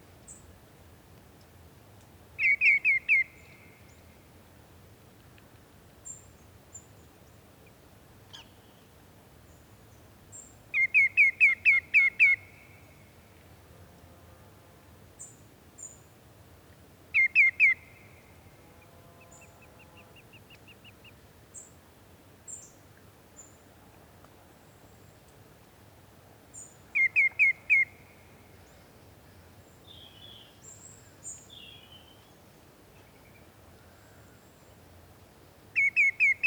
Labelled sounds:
Common Greenshank (Tringa nebularia)
- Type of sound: call